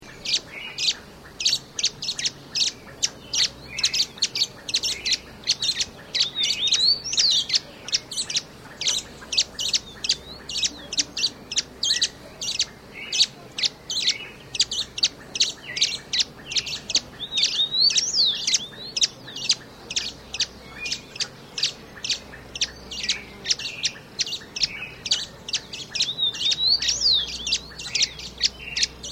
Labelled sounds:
Sooty-fronted Spinetail (Synallaxis frontalis)
- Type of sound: alarm call
- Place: Samaipata, Santa Cruz 1630 -, Bolivia
- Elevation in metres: 1800
- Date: 1992-12-30 15:00